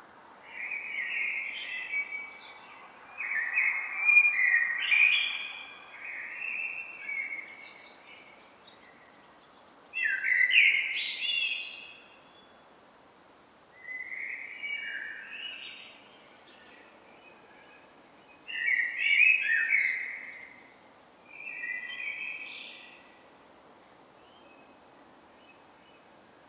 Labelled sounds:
Common Blackbird (Turdus merula)